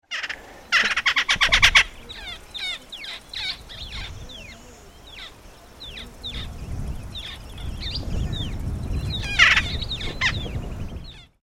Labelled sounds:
Stresemann's Bushcrow (Zavattariornis stresemanni)
- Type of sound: begging call, call
- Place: Soda Plain, Ethiopia
- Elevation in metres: 1500
- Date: 2013-04-22 13:00
- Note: Chicks calling from within nest and contact calls from parents. As referenced in- -Bladon, A.J., Jones, S.E.I., Collar, N.J., Dellelegn, Y., Donald, P.F., Gedeon, K., Green, R.E., Spottiswoode, C.N., Töpfer, T. & Wondafrash, W. (2016) Further notes on the natural history of the Ethiopian Bush-crow Zavattariornis stresemanni. Bull. African Bird Club